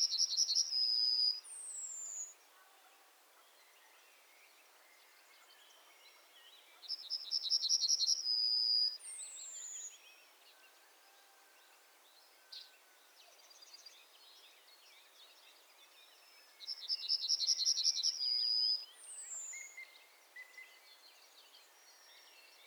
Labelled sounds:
Yellowhammer (Emberiza citrinella)